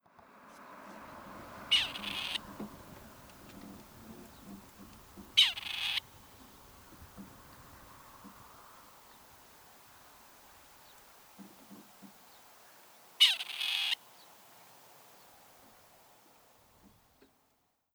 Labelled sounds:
Grey Partridge (Perdix perdix)
- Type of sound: call
- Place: Montecristo, AQ, Italy
- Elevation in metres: 1600
- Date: 2018-07-12 16:30